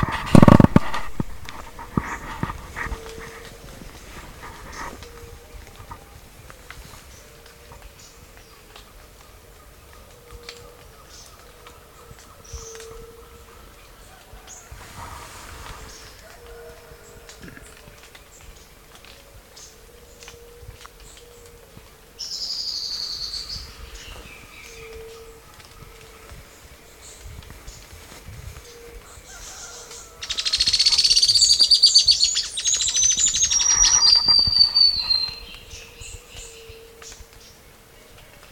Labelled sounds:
Greenish Tyrannulet (Phyllomyias virescens)
- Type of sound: song
- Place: PN Iguacu, Parana state, Brazil
- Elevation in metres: 220
- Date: 2021-05-08 07:54